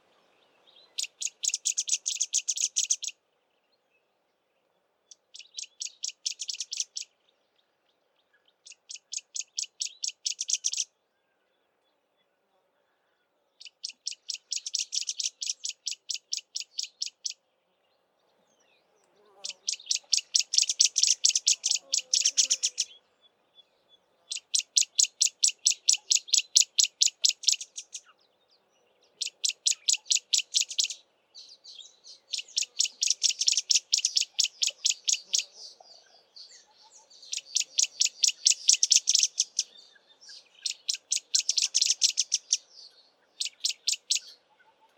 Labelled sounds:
Tawny-flanked Prinia (Prinia subflava)
- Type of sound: duet, song
- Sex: female, male
- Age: adult
- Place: Makana Local Municipality (near Makhanda), Sarah Baartman District Municipality, Eastern Cape, South Africa
- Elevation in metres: 420
- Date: 2022-10-23 09:30
- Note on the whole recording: A pair of prinias were calling together in a type of duet from a tree on the banks of a river in the early morning in late spring. They may have had a nest in the tree. I have shortened some of the pauses between calls